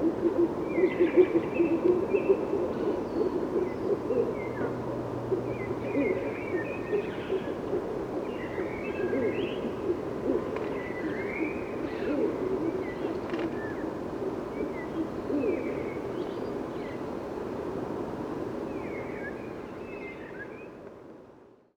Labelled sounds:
Eurasian Eagle-Owl (Bubo bubo)
- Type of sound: song